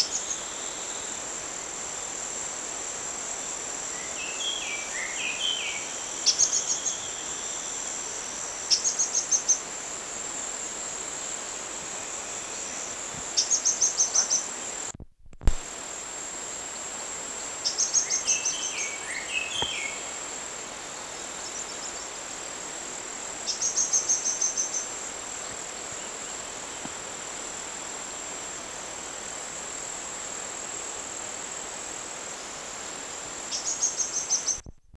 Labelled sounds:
Cryptic Warbler (Cryptosylvicola randrianasoloi)
- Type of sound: song